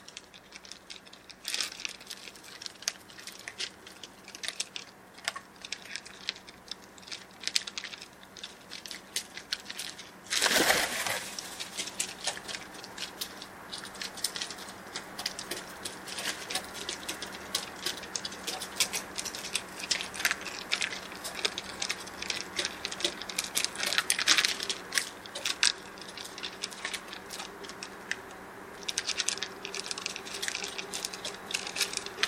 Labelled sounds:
Hooded Crow (Corvus cornix)